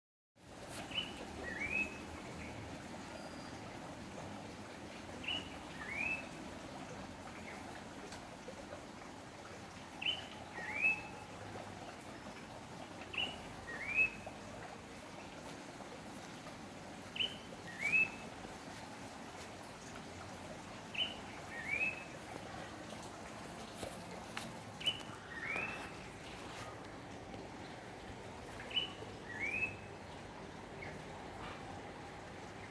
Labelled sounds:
Horsfield's Babbler (Malacocincla sepiaria)
- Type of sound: call
- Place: Kecamatan Bogor Tengah (near Bogor), Kota Bogor, Jawa Barat, Indonesia
- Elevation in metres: 220
- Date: 2020-08-23 16:30